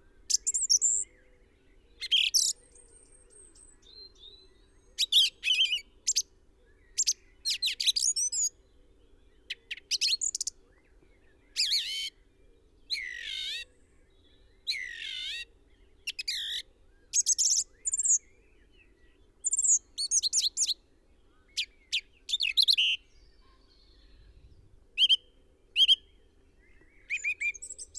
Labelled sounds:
Song Thrush (Turdus philomelos)
- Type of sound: song